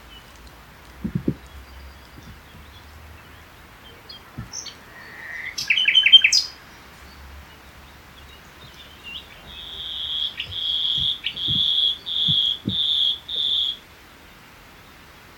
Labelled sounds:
Common Nightingale (Luscinia megarhynchos)
- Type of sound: song